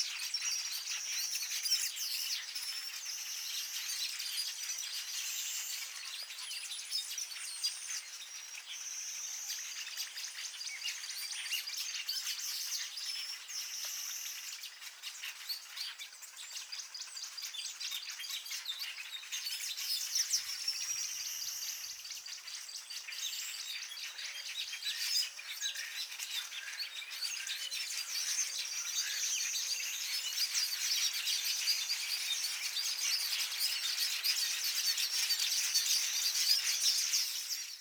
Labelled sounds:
Village Weaver (Ploceus cucullatus)
- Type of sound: song